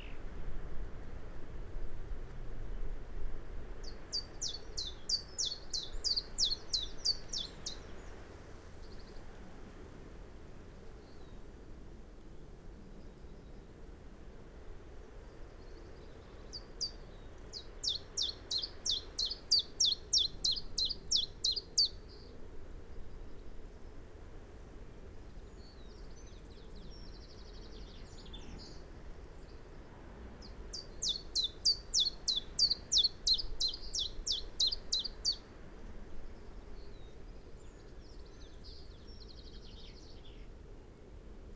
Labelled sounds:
Common Chiffchaff (Phylloscopus collybita)
- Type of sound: song